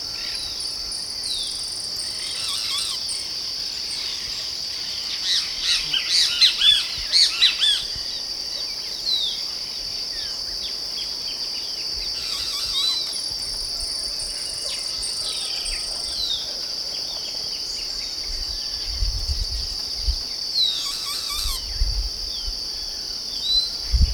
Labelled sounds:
Boat-billed Flycatcher (Megarynchus pitangua)